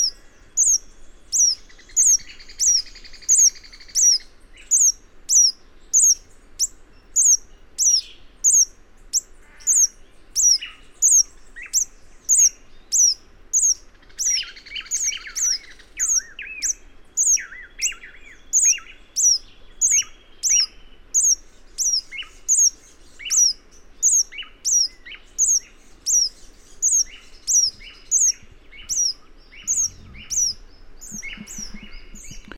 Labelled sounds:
Scale-throated Hermit (Phaethornis eurynome)
- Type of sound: song